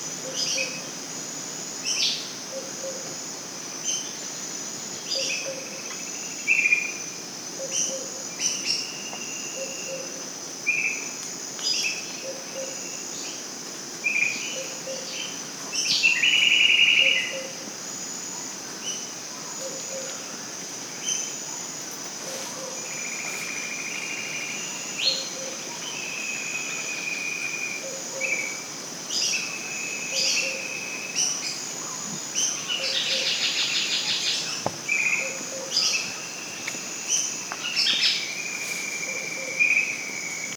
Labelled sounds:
Tanimbar Boobook (Ninox forbesi)
- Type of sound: song